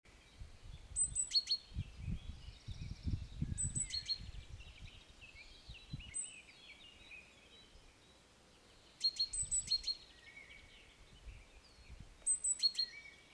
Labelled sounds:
Great Tit (Parus major)
- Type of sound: alarm call
- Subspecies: major
- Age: adult
- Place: Siblingen, Schleitheim, Schaffhausen, Switzerland
- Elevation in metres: 800
- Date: 2020-04-19 08:00